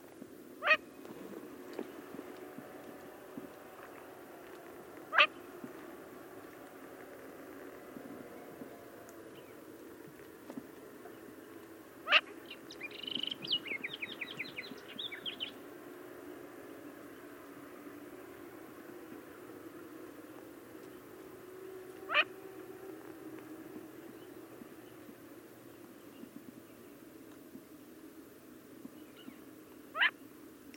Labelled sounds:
Andean Teal (Anas andium)
- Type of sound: call
- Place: PNN Sumapáz, laguna de Chisacá, Colombia
- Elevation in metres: 3700
- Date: 2017-01-18 08:00